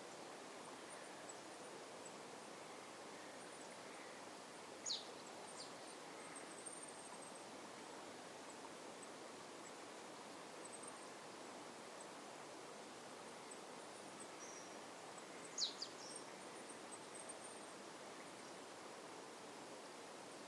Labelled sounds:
Marsh Tit (Poecile palustris)